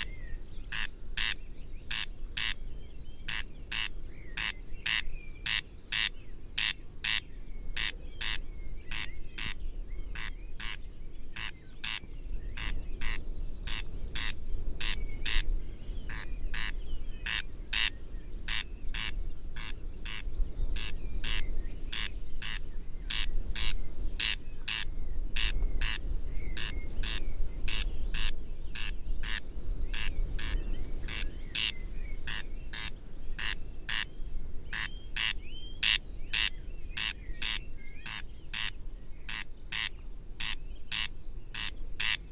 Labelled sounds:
Corn Crake (Crex crex)
- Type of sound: song